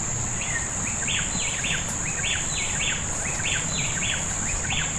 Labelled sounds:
Buff-breasted Wren (Cantorchilus leucotis)
- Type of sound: song
- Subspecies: leucotis
- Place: Tocaima, Cundinamarca, Colombia
- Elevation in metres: 400
- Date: 2017-04-11 12:23